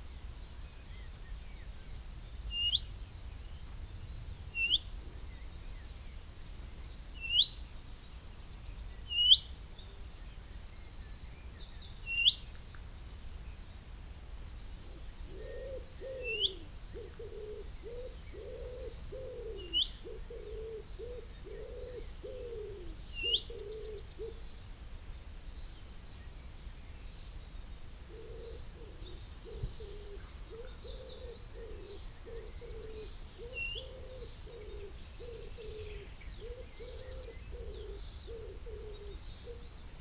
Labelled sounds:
Willow Warbler (Phylloscopus trochilus)
- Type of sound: call